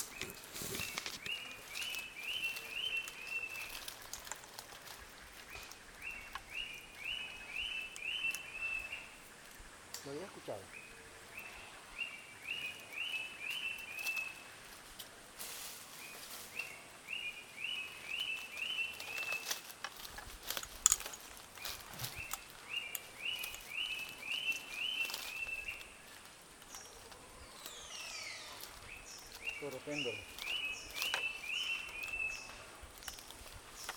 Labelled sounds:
Bright-rumped Attila (Attila spadiceus)
- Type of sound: song
- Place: Colosó, Sucre, Colombia
- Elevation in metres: 170
- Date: 2017-02-25 11:00